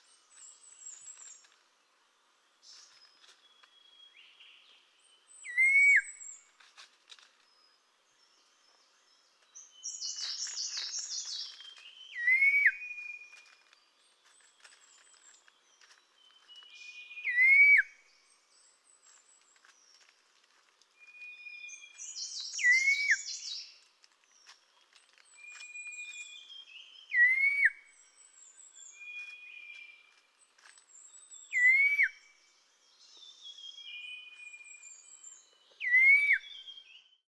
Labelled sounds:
Chestnut-crowned Laughingthrush (Trochalopteron erythrocephalum)
- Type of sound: song